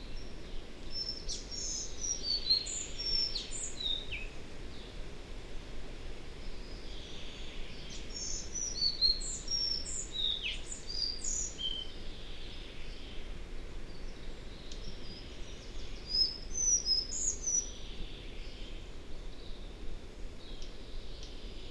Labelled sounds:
Collared Flycatcher (Ficedula albicollis)